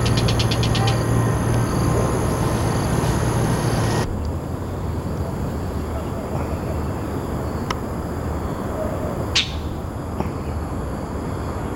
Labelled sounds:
Oriental Dollarbird (Eurystomus orientalis)
- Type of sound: call
- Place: Old Turf Club, Singapore
- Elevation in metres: 40
- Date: 2016-08-29 07:00